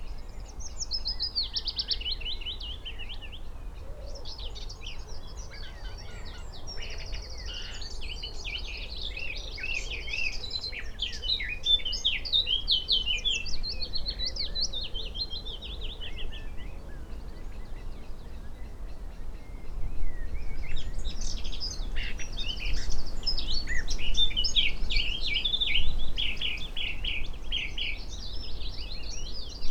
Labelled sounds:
Eurasian Blackcap (Sylvia atricapilla)
- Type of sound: song